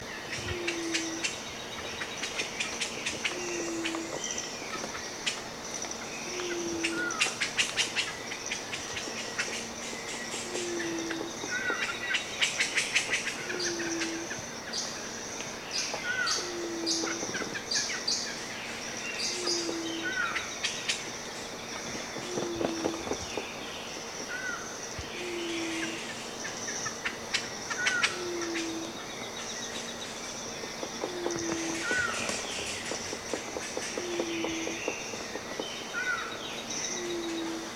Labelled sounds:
Ruddy Quail-Dove (Geotrygon montana)
- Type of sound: song
- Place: Boa Nova humid area, Bahia, Brazil
- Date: 2004-02-06 05:45
- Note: ID certainty 100%. (Archiv. tape 308 side B track 14 seq. D)